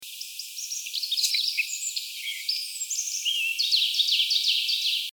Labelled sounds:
Ovenbird (Seiurus aurocapilla)
- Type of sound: flight song
- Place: Gunflint Trail, Cook Co., Minnesota, United States
- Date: 2007-06-11 21:30
- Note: bird very far away; cut heavily filtered and amplified